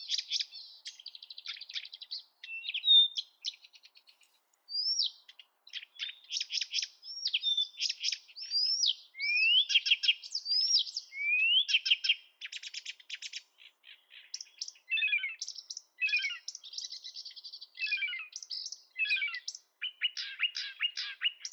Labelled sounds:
Blyth's Reed Warbler (Acrocephalus dumetorum)
- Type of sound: song